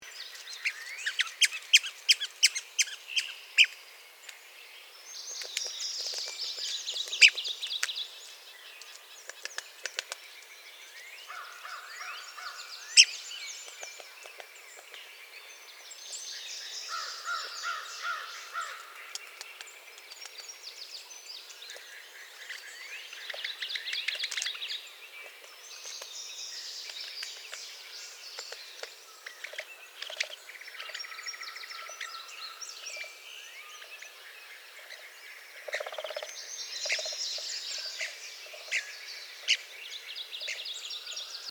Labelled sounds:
Red-cockaded Woodpecker (Leuconotopicus borealis)
- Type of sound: call
- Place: Buffalo Creek, Ouachita NF, Scott Co., Arkansas, United States
- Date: 2009-04-28 08:30
- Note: 'wicka' calls blending into contact calls